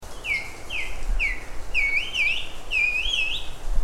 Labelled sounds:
Black-capped Becard (Pachyramphus marginatus)
- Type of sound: song
- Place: Green Trail, Reserva Ecológica de Guapiaçu, RJ, Brazil
- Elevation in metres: 170
- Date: 2014-09-23 09:41